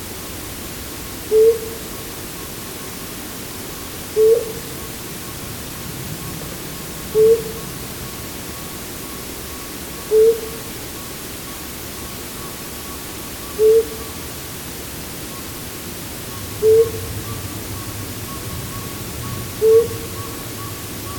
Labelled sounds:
Flammulated Owl (Psiloscops flammeolus)
- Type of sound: song